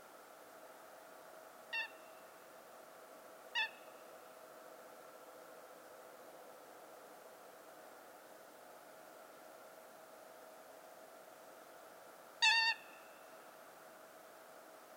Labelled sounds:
Eurasian Coot (Fulica atra)
- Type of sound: nocturnal flight call
- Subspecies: atra
- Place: IJsselstein, IJsselstein, Utrecht, Netherlands
- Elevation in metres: 0
- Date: 2020-04-02 03:25